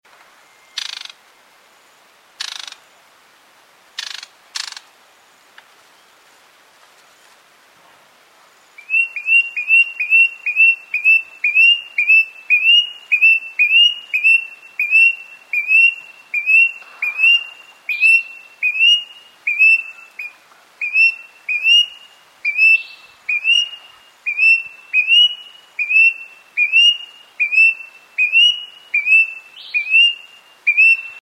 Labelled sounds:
White-browed Robin-Chat (Cossypha heuglini)
- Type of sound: call
- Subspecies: intermedia
- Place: Mkuze Game Reserve, South Africa
- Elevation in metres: 30
- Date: 2010-07-06 11:46